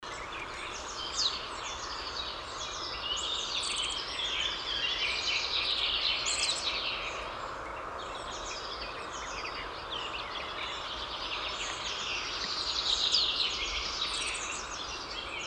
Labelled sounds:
Marsh Tit (Poecile palustris)
- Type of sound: begging call, call
- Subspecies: palustris
- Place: Beuninger Achterveld, Losser, Overijssel, Netherlands
- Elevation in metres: 30
- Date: 1999-05-15 08:13
- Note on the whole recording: Two fledglings and the on and off parent bird